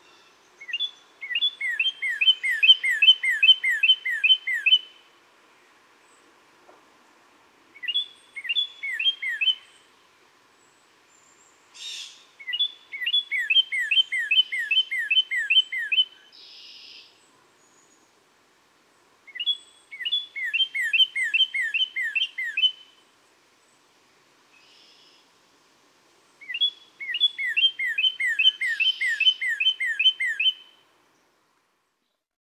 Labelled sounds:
Northern Cardinal (Cardinalis cardinalis)